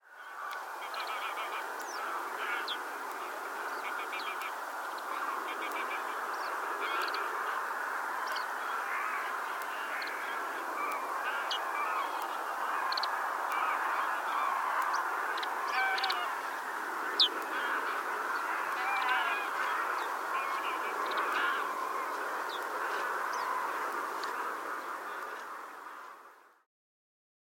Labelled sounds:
Lapland Longspur (Calcarius lapponicus)
- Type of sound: call, flight call
- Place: Angarnsjöängen, Vallentuna Municipality, Stockholms län, Sweden
- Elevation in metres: 10
- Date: 2021-09-05 08:30
- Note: Bird passing overhead